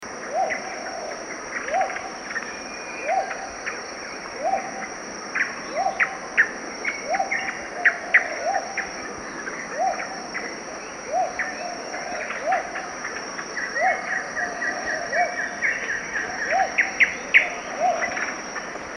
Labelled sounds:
Ruddy Cuckoo-Dove (Macropygia emiliana)
- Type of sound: song
- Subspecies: emiliana
- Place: Belimbingsari, Bali Barat NP, Kabupaten Jembrana, Bali, Indonesia
- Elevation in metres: 120
- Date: 2017-08-24 07:39